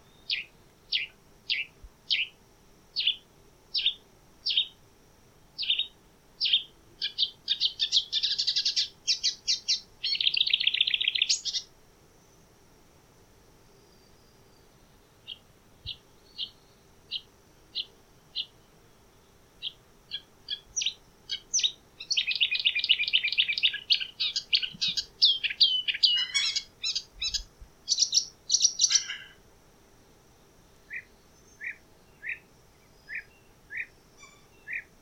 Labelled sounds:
Marsh Warbler (Acrocephalus palustris)
- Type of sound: song